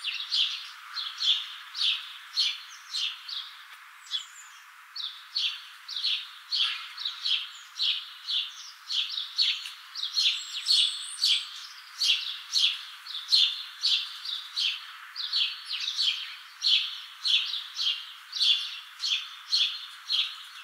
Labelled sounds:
House Sparrow (Passer domesticus)
- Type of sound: call